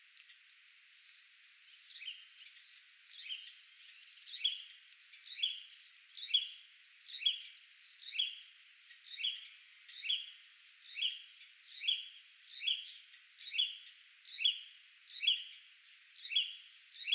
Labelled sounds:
Hutton's Vireo (Vireo huttoni)
- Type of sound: song
- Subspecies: stephensi
- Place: San Simon, Cochise County, Arizona, United States
- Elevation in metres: 1900
- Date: 2019-08-17 08:24